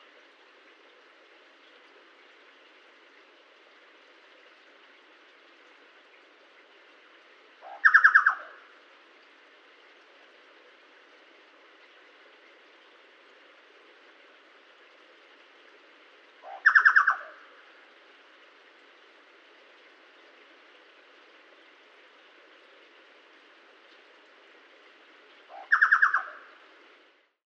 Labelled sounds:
Chucao Tapaculo (Scelorchilus rubecula)
- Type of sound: song